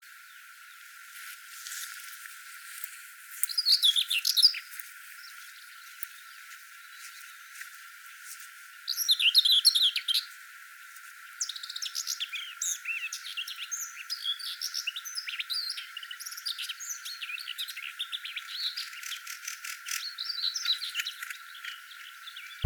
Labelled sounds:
Common Whitethroat (Curruca communis)
- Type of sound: song
- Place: Cheboksary, gorod Cheboksary, Республика Чувашская - Чувашия, Russian Federation
- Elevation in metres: 190
- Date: 2016-05-14 08:00